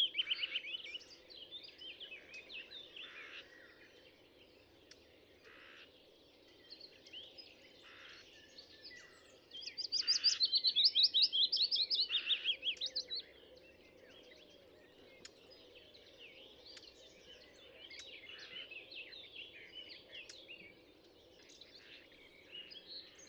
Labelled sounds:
Willow Warbler (Phylloscopus trochilus)
- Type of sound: song